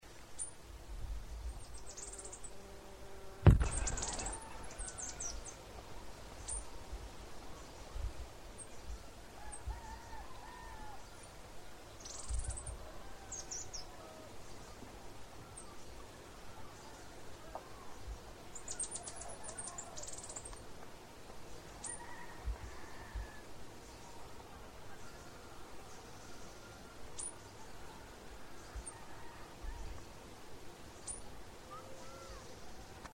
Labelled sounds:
Rainbow Starfrontlet (Coeligena iris)
- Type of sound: call
- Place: near Huiquilla (not far from Chachopoyas), Peru
- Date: 2006-06-08 08:00
- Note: elevation above 2500